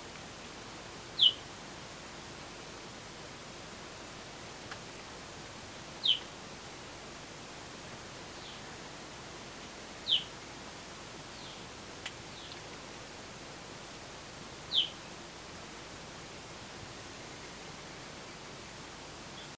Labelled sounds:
Slaty-crowned Antpitta (Grallaricula nana)
- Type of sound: call